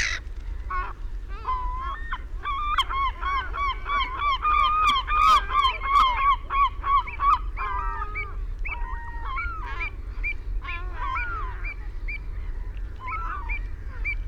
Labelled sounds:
Black-headed Gull (Chroicocephalus ridibundus)